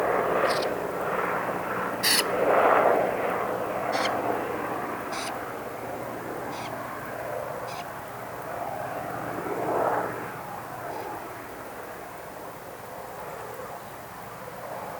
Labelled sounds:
Common Snipe (Gallinago gallinago)
- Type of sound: flight call, nocturnal flight call
- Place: Gif-sur-Yvette, Essonne, Île-de-France, France
- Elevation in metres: 60
- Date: 2020-12-07 17:30